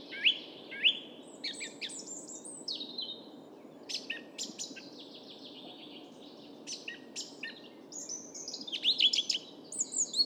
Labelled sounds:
Song Thrush (Turdus philomelos)
- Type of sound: song